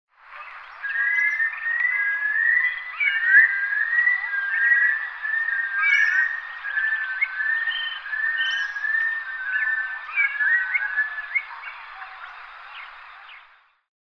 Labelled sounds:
Uniform Crake (Amaurolimnas concolor)
- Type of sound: song
- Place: Ubatuba - Pica Pau area, Sao Paulo, Brazil
- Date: 2004-08-13 17:00
- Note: ID certainty 100%. (Archiv. tape 336 side A track 17 seq. B)